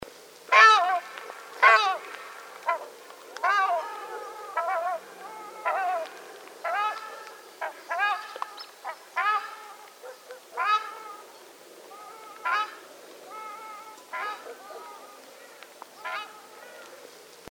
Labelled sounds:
Ruddy Shelduck (Tadorna ferruginea)
- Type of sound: call
- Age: adult
- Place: Los Molinos Reservoir, Fuerteventura, Canary Islands, Spain
- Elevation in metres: 130
- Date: 2019-09-02 11:30